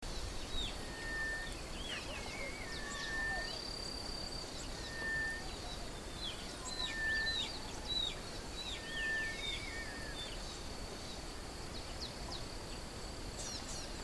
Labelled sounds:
Tropical Boubou (Laniarius major)
- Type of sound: song
- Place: hrs Mozambique Caia, Sofala
- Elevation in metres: 30
- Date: 2012-04-25 06:55